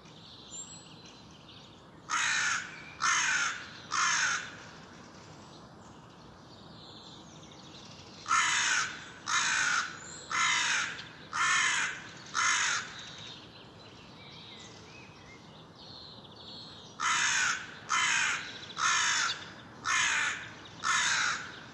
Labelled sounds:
Hooded Crow (Corvus cornix)
- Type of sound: alarm call